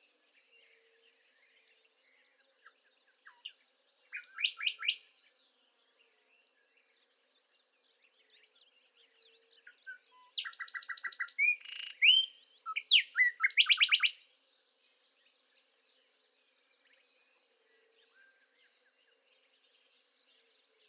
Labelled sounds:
Sinaloa Wren (Thryophilus sinaloa)
- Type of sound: song